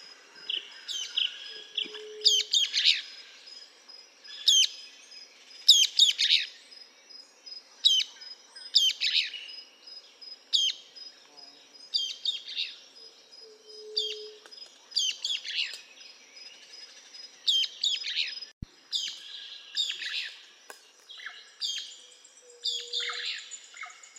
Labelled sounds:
Social Flycatcher (Myiozetetes similis)